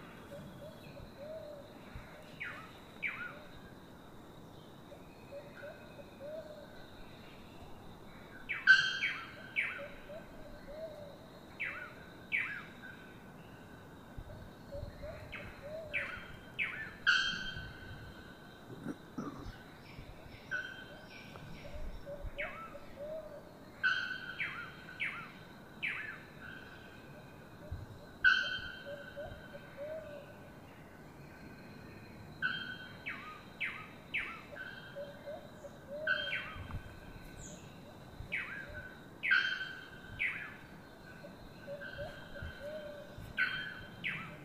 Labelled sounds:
Bare-throated Bellbird (Procnias nudicollis)
- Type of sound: song